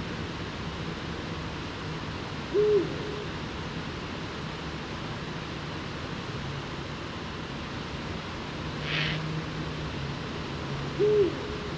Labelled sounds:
Eurasian Eagle-Owl (Bubo bubo)